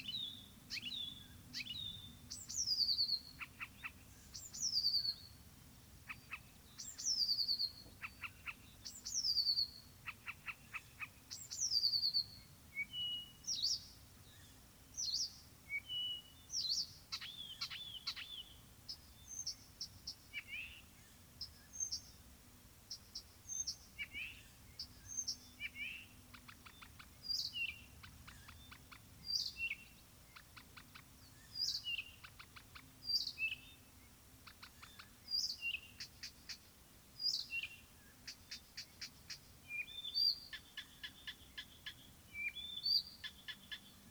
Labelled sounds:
Blyth's Reed Warbler (Acrocephalus dumetorum)
- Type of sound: song
- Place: Neretas pagasts, Nereta Municipality, Latvia
- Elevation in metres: 100
- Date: 2019-06-23 00:16